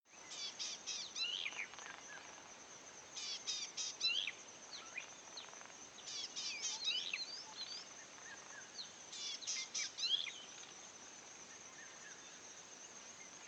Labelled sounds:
Rattling Cisticola (Cisticola chiniana)
- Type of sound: song
- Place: Tramore Estate, Banket, Mashonaland West Province, Zimbabwe
- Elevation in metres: 1300
- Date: 1993-01-02 06:30
- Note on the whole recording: A single bird singing from a small tree in Miombo woodland. Original recording analogue; converted to digital. Recording modified slightly, using high pass and low pass filtering